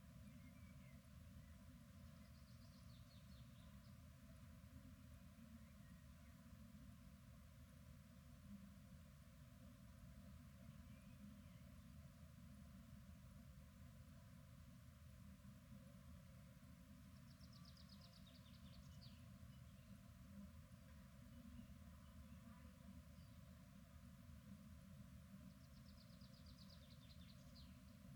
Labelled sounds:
Song Thrush (Turdus philomelos)